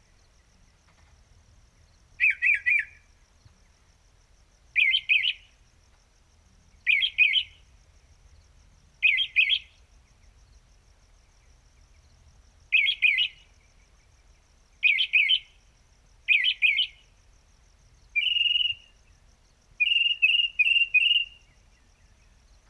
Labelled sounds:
Northern Mockingbird (Mimus polyglottos)
- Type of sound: song